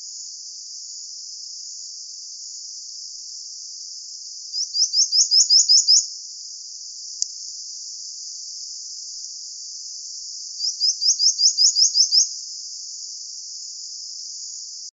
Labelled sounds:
Creamy-bellied Gnatcatcher (Polioptila lactea)
- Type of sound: song